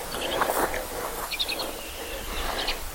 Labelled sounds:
Plain Mountain Finch (Leucosticte nemoricola)
- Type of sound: flight call
- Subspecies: nemoricola
- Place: Kanda Shan Pass, Qinghai, China
- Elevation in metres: 4300
- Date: 2014-07-07 09:30
- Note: Given in flight